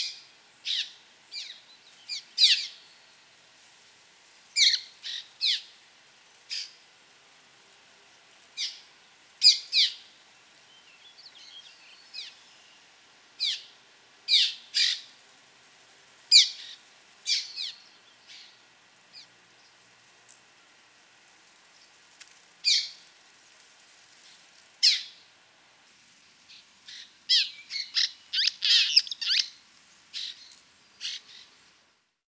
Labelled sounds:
American Cliff Swallow (Petrochelidon pyrrhonota)